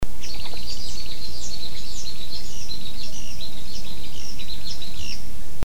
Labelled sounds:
Mountain Swiftlet (Aerodramus hirundinaceus)
- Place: Kumul Lodge, Enga province, Papua New Guinea
- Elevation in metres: 2800
- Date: 2019-07-27 15:30
- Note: Recorded with Wildlife Acoustics SM4 located about 1m above ground on edge of forest. Distant bird and poor recording. Sound level increased and lo frequency noise reduced